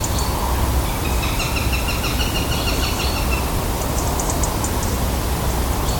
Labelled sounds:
Northern Goshawk (Accipiter gentilis)
- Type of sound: call
- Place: La Flotte, Charente-Maritime, Nouvelle-Aquitaine, France
- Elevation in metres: 20
- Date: 2013-01-13 18:30